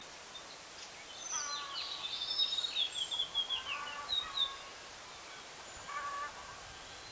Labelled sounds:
Plain Gerygone (Gerygone inornata)
- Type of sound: call
- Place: Otan, Semau Island, Indonesia
- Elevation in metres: 50
- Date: 2012-08-12 07:00